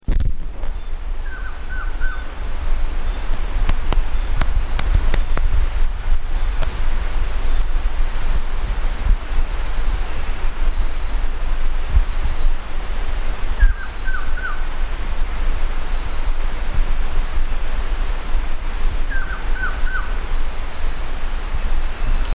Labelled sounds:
Collared Trogon (Trogon collaris)
- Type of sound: song
- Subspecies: virginalis
- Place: Finca Cuatro Rios, San Miguel de Los Bancos, Pichincha, Ecuador
- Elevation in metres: 770
- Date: 2003-03-23 7:00